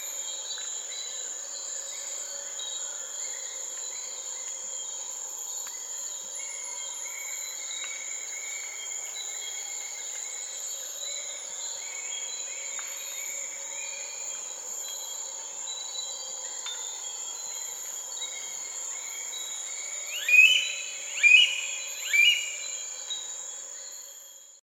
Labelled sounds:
Brigida's Woodcreeper (Hylexetastes brigidai)
- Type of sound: Song